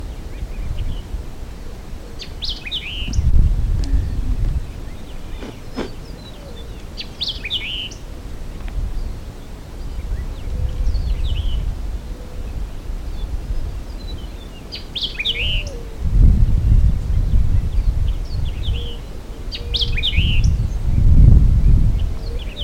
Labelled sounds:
White-eyed Vireo (Vireo griseus)
- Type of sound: song
- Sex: male
- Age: adult
- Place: Brownsville, Cameron County, Texas, United States
- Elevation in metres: 10
- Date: 1999-04-11 07:00